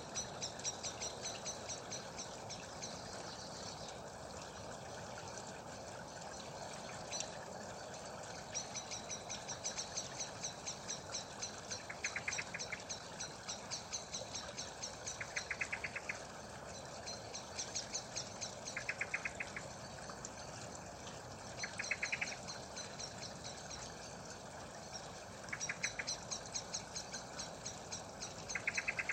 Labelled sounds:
Common Blackbird (Turdus merula)
- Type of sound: alarm call